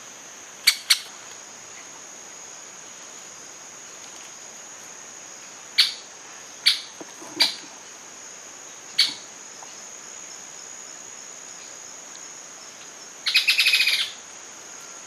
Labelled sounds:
Straight-billed Woodcreeper (Dendroplex picus)
- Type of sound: call, song
- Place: Monte Alegre Rio Paranã-Comunidade Sucuri-Bocão, Brazil
- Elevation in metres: 340
- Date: 2023-04-11 8:30